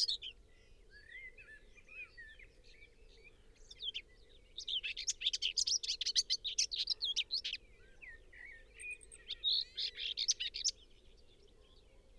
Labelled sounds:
Common Whitethroat (Curruca communis)
- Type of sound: song